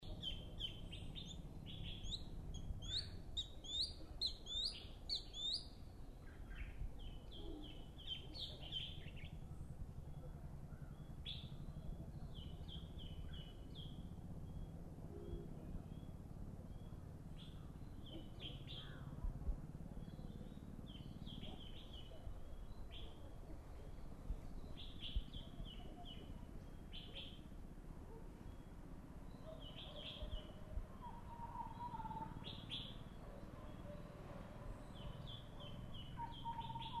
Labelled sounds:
Crested Goshawk (Accipiter trivirgatus)
- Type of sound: call
- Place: Kodaikanal, Dindigul, Tamil Nadu, India
- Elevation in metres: 2100
- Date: 2017-12-28 07:30